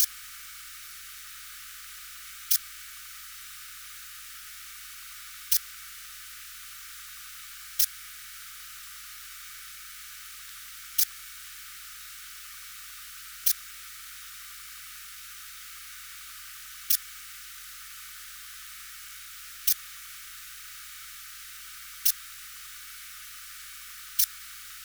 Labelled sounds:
Maquis Bush-cricket (Rhacocleis silvestrii)
- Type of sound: calling song